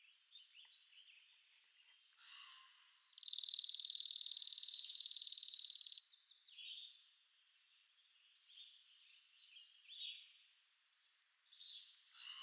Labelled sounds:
Chipping Sparrow (Spizella passerina)
- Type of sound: song